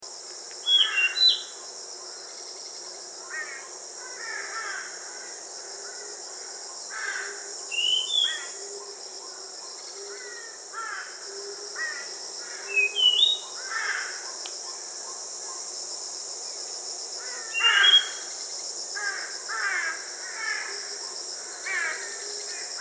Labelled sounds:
Ryukyu Flycatcher (Ficedula owstoni)
- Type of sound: song
- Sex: male
- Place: Ishigaki, Okinawa Prefecture, Japan
- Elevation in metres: 90
- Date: 2013-06-12 08:44
- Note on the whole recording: Sometimes split as Ficedula owstoni Ryukyu (or Owston's) Flycatcher. Singing from understory in deciduous woodland valley close to a small stream. Same male as on XC156249, XC156250